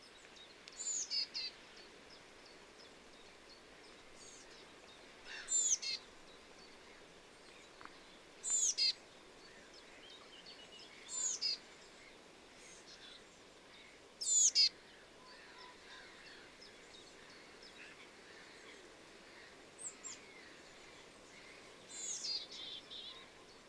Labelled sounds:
Willow Tit (Poecile montanus)
- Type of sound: call
- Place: Hensies, Hainaut, Wallonie, Belgium
- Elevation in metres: 20
- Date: 2020-05-24 16:00